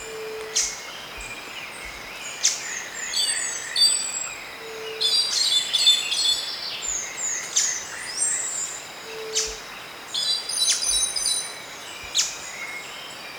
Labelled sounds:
Blacksmith Thrush (Turdus subalaris)
- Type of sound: song